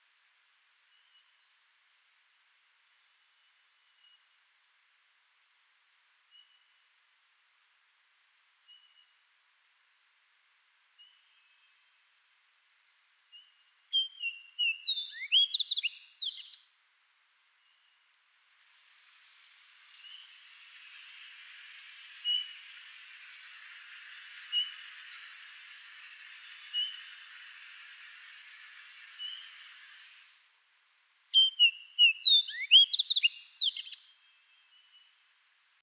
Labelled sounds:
Slate-colored Fox Sparrow (Passerella schistacea)
- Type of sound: song